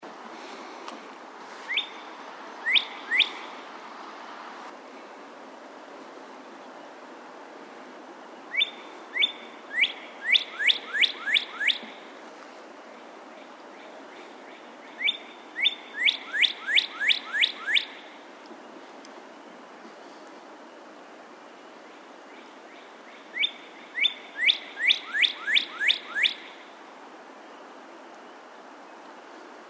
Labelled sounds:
Northern Cardinal (Cardinalis cardinalis)
- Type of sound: dawn song
- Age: adult
- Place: Jamestown, Chautauqua County, New York, United States
- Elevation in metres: 460
- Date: 2022-05-04 05:30
- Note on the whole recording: Normalized to -3 dB, High pass Filter used@250 hZ